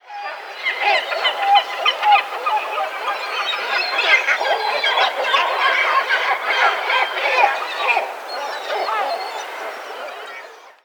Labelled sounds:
Great Black-backed Gull (Larus marinus)
- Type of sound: call, flight call, song
- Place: Nærøy, Nord-Trøndelag, Norway
- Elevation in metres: 70
- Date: 2015-04-01 17:30